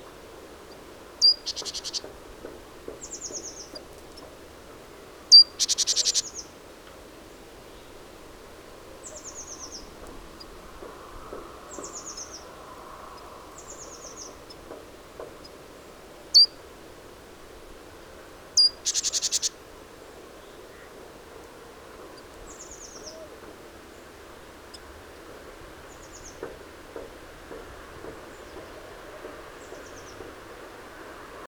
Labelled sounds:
Great Tit (Parus major)